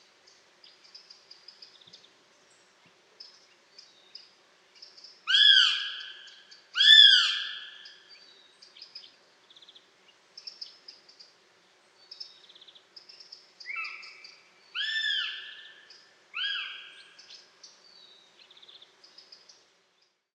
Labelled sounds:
Northern Goshawk (Accipiter gentilis)
- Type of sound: begging call